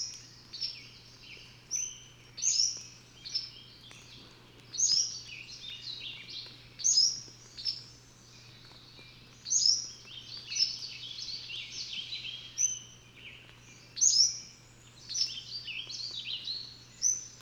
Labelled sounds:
Pacific-slope Flycatcher (Empidonax difficilis)
- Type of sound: song